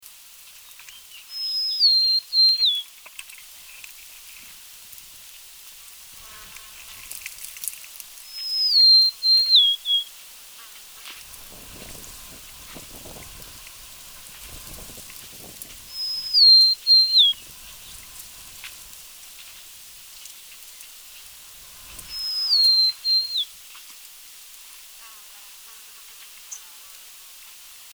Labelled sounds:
Golden-crowned Sparrow (Zonotrichia atricapilla)
- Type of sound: song
- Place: Nome-Kougarok Road, Nome, Alaska, United States
- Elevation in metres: 100
- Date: 2015-06-01 15:04